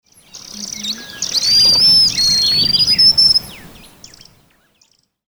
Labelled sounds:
White-naped Xenopsaris (Xenopsaris albinucha)
- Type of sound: canto
- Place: Sítio Pau Preto, Potengi-CE, Ceará, Brazil
- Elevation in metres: 560
- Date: 2017-12-25 14:40
- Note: habitat:Caatinga; recorder:Sony PCM-M10; microphone:Sennheiser ME-066; volume setting:6.; weather:Ensolarado